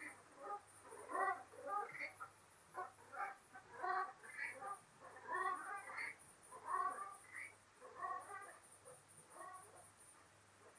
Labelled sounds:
Brant Goose (Branta bernicla)
- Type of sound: nocturnal flight call